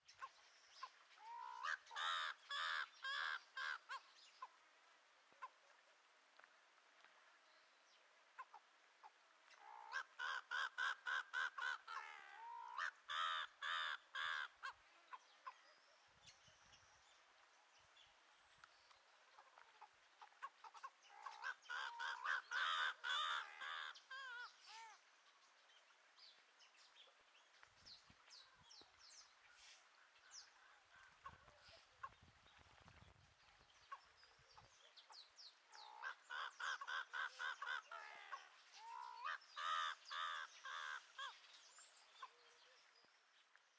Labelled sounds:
Slender-billed Gull (Chroicocephalus genei)
- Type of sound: call
- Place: Simal, Fatick, Senegal
- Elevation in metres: 10
- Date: 2015-05-25 11:00
- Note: Presumed pair, calling while sitting on edge of river